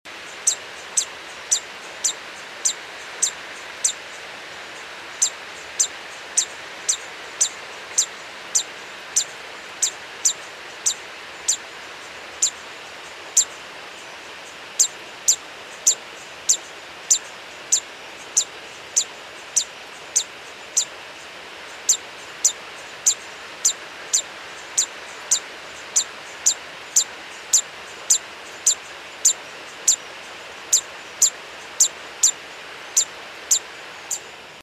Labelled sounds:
Green-crowned Plovercrest (Stephanoxis lalandi)
- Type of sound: song
- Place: Itatiaia National Park. Agulhas Negras road, Brazil
- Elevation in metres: 2370
- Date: 2008-11-14 10:00